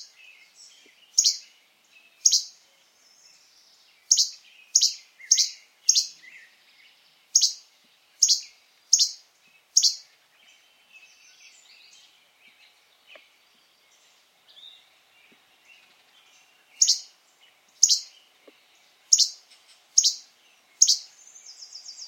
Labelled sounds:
Least Flycatcher (Empidonax minimus)
- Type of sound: song